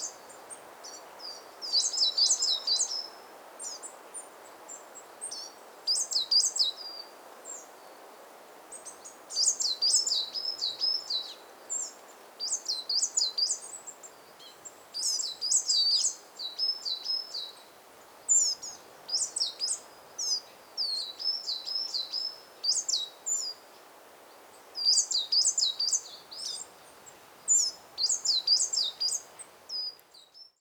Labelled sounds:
Coal Tit (Periparus ater)